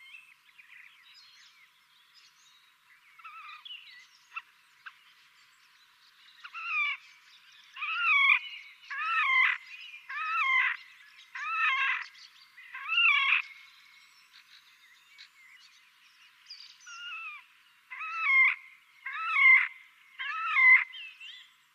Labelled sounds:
Horned Grebe (Podiceps auritus)
- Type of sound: song